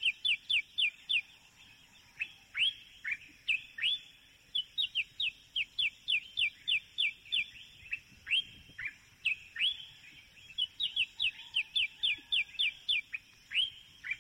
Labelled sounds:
Splendid Sunbird (Cinnyris coccinigastrus)
- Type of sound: song